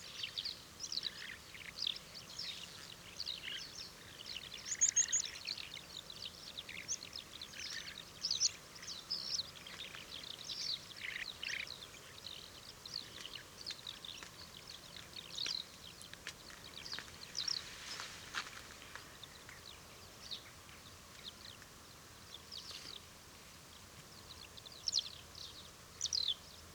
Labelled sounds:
Calandra Lark (Melanocorypha calandra)